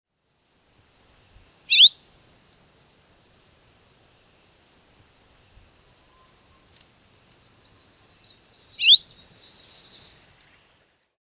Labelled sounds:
Common Rosefinch (Carpodacus erythrinus)
- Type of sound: call
- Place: George Everest, Uttarakhand, India
- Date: 2019-04-17 10:23